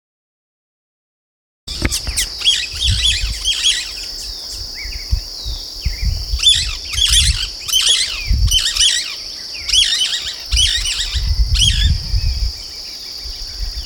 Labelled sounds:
Boat-billed Flycatcher (Megarynchus pitangua)
- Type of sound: call, song
- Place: Carlos Pellegrini, Corrientes, Argentina
- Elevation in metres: 70
- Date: 2017-03-28 07:30
- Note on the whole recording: Un poco de viento en la grabación. A little wind in the recording